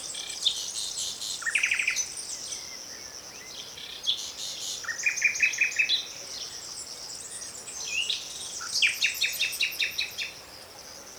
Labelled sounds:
Common Nightingale (Luscinia megarhynchos)
- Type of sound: song